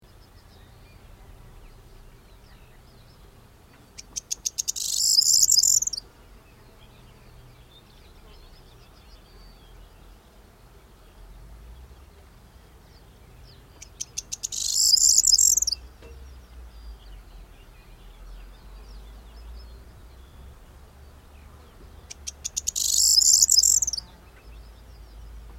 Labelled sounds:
Corn Bunting (Emberiza calandra)
- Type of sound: song
- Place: Miedzygorze, Silesia, Poland
- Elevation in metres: 600
- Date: 2008-05-31 9:35